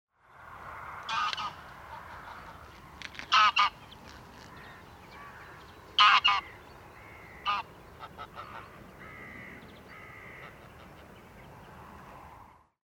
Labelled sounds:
Greylag Goose (Anser anser)
- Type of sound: flight call
- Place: Ossenisse, Hulst, Zeeland, Netherlands
- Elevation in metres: 0
- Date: 2020-10-09 08:00
- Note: Two birds flying by